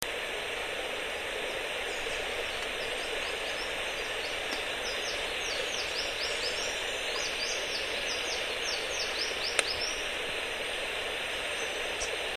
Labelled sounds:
Golden-fronted Whitestart (Myioborus ornatus)
- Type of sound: song
- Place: La Aurora, Galan, Yariguies, Santander, Colombia
- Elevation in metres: 2700